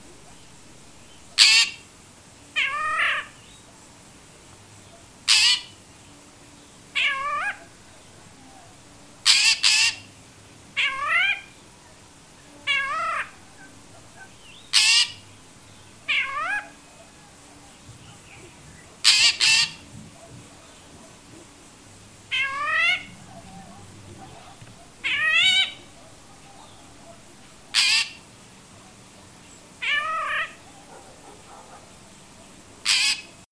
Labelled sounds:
Fork-tailed Drongo (Dicrurus adsimilis)
- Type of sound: call